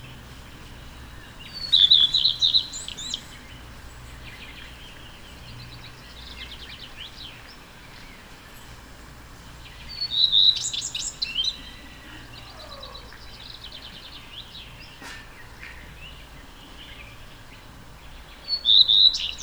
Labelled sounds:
Common Redstart (Phoenicurus phoenicurus)
- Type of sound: song
- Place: Saint-Bauzille-de-Putois, Hérault, Occitanie, France
- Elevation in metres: 170
- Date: 2019-05-12 11:56